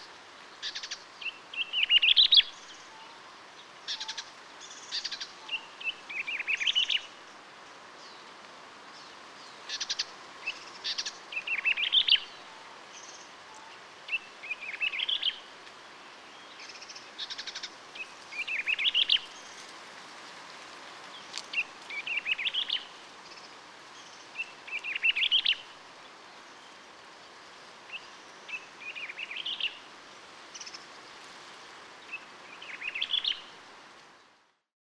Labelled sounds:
Whistling Cisticola (Cisticola lateralis)